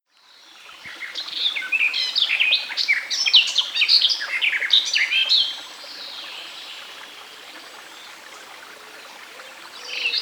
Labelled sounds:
Garden Warbler (Sylvia borin)
- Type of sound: song
- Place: Hindsby, Sipoo, Uusimaa, Finland
- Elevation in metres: 30
- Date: 2020-06-08 08:00